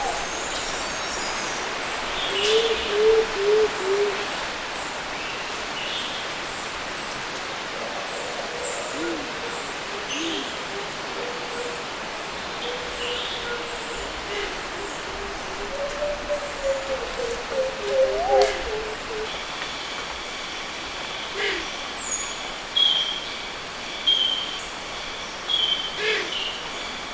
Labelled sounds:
Bay Coucal (Centropus celebensis)
- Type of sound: song